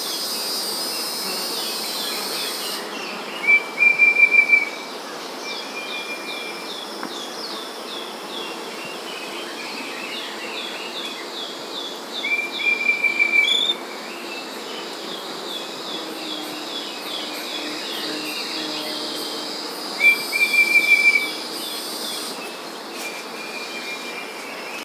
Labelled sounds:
Rufous-capped Babbler (Cyanoderma ruficeps)
- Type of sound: song